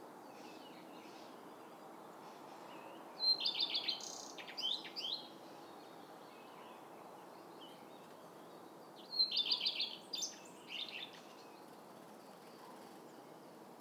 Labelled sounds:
Common Redstart (Phoenicurus phoenicurus)
- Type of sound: song